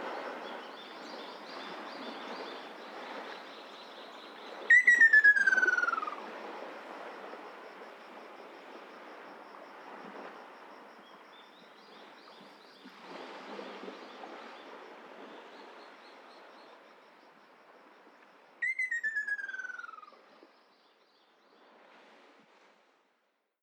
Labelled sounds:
Ruddy Kingfisher (Halcyon coromanda)
- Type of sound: song